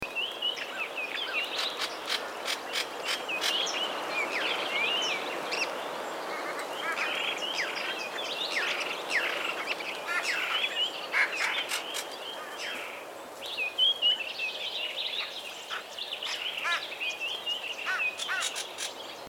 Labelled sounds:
White-crested Helmetshrike (Prionops plumatus)
- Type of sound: call
- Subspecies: talacoma
- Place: Mkhuze Game Reserve, Kwazulu-Natal, South Africa
- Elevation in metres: 120
- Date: 2019-11-07 06:44